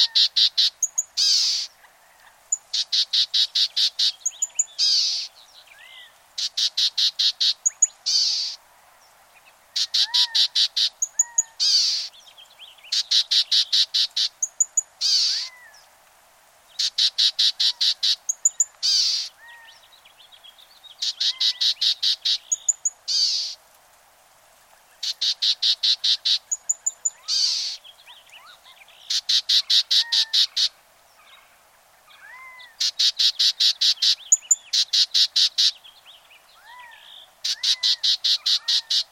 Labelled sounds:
Black-tailed Gnatcatcher (Polioptila melanura)
- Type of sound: song